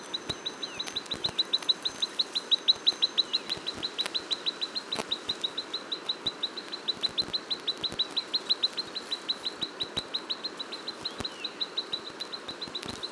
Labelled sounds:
Collared Bush Robin (Tarsiger johnstoniae)
- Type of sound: call
- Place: Guanwu, Taiwan
- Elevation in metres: 2400
- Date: 2020-06-11 08:00